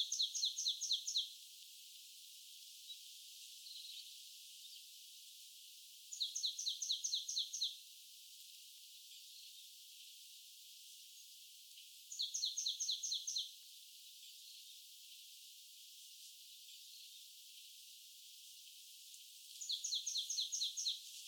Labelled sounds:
Marsh Tit (Poecile palustris)
- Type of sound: song